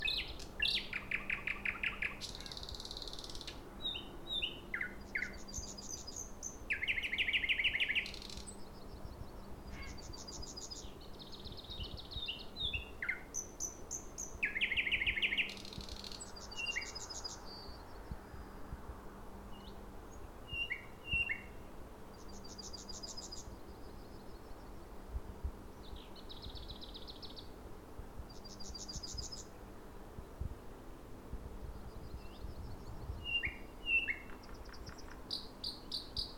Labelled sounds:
Thrush Nightingale (Luscinia luscinia)
- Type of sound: song
- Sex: male
- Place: Gmina Czarna (near Grabiny), Dębica County, Podkarpackie Voivodeship, Poland
- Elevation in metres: 180
- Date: 2023-04-23 06:30